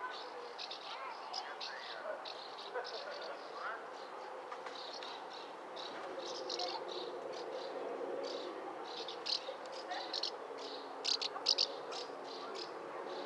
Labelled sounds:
Common House Martin (Delichon urbicum)
- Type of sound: flight call